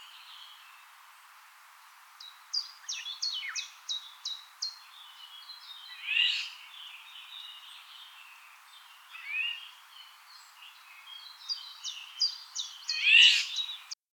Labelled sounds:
Eurasian Golden Oriole (Oriolus oriolus)
- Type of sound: song